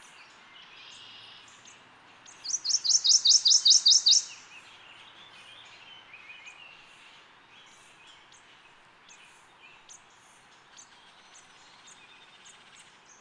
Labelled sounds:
Prothonotary Warbler (Protonotaria citrea)